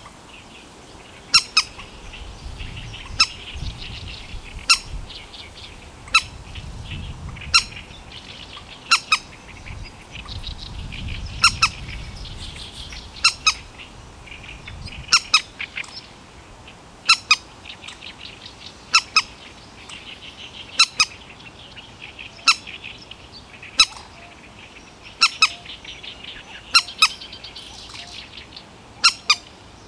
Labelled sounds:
Common Moorhen (Gallinula chloropus)